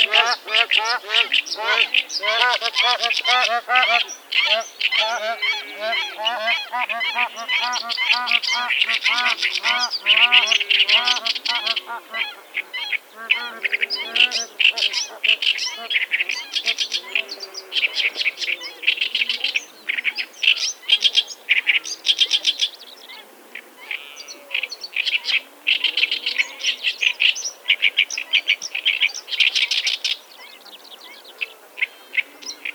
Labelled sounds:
Oriental Reed Warbler (Acrocephalus orientalis)
- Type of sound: song